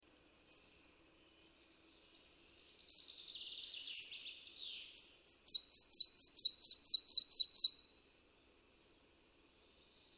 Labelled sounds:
Red-breasted Flycatcher (Ficedula parva)
- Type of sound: call, song
- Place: Sätra, Undenäs, Västergötland, Sweden
- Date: 2007-06-04
- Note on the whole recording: Song and call from an 2k male